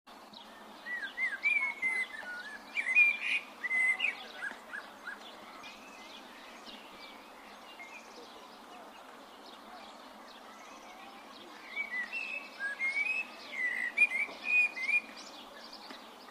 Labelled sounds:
Common Blackbird (Turdus merula)
- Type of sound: song
- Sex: male
- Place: parque del alamillo, sevilla, andalucía, Spain
- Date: 2015-06-03
- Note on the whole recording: Un gran parque periurbano en su mayor parte con vegetación autóptona y dos lagos aprovechando la corriente del cercano río guadalquivir. La cercanía de dicho río y la variada vegetación natural hacen de éste un lugar de gran diversidad ornítica